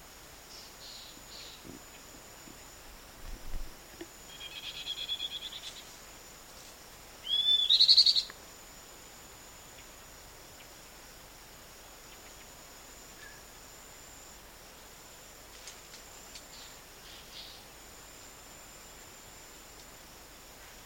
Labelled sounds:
Spot-necked Babbler (Stachyris strialata)
- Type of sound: call